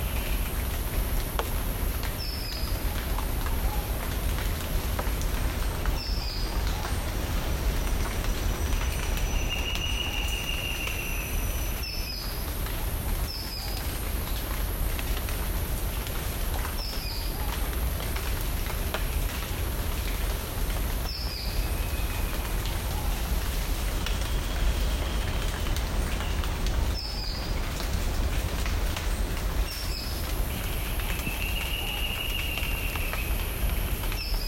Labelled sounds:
East Amazonian Fire-eye (Pyriglena leuconota)
- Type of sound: song
- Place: La Piedra-Piamonte, Cauca, Colombia
- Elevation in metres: 798
- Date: 2020-03-28 11:40
- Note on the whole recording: Bosque primario del piedemonte amazónico